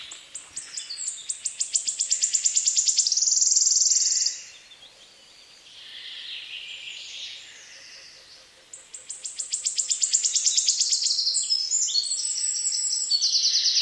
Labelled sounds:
Wood Warbler (Phylloscopus sibilatrix)
- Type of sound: song
- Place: Torö, Nynäshamn, Stockholms län, Sweden
- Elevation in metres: 30
- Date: 2016-05-17 07:00
- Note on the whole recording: SNR 44dB(ISO/ITU)